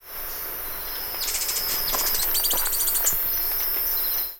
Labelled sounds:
Blue-fronted Lancebill (Doryfera johannae)
- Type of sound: call
- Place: Wild Sumaco Lodge, Cantón Archidona, Napo, Ecuador
- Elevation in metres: 1500
- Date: 2024-03-07 11:19